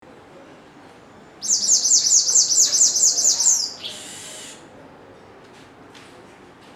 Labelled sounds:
Barbados Bullfinch (Loxigilla barbadensis)
- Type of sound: song
- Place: Bellairs research Institute, Barbados
- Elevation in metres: 5
- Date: 2012-05-03 8:47